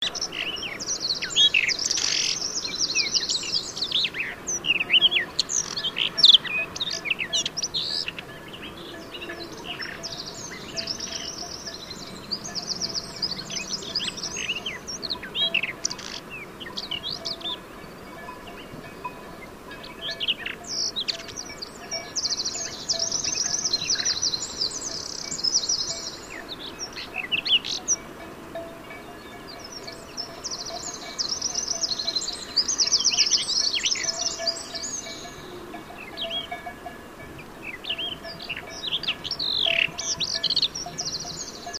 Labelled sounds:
Blue Rock Thrush (Monticola solitarius)
- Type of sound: song
- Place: Monte Alba, Sardinia, Italy
- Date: 2007-04-05